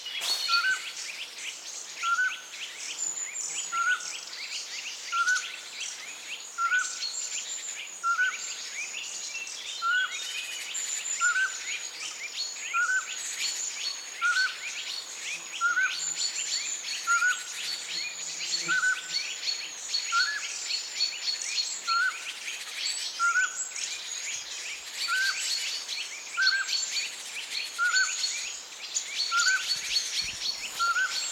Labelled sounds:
Eurasian Pygmy Owl (Glaucidium passerinum)
- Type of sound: song
- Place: Gmina Narew (near Hoźna), hajnowski, podlaskie, Poland
- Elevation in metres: 170
- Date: 2018-06-05 11:00